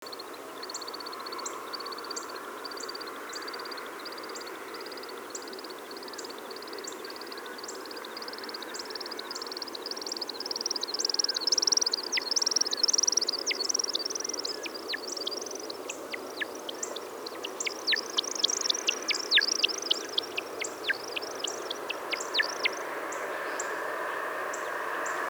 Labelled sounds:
American Woodcock (Scolopax minor)
- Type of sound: flight song
- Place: Bender Park, Milwaukee, WI, United States
- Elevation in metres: 207
- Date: 2010-03-16 19:10